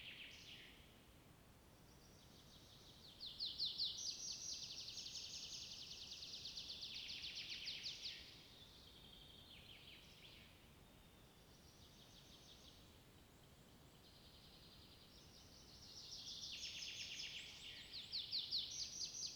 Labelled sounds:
Tree Pipit (Anthus trivialis)
- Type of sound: song